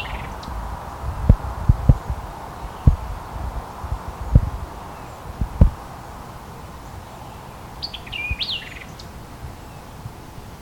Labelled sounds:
White-eyed Vireo (Vireo griseus)
- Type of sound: song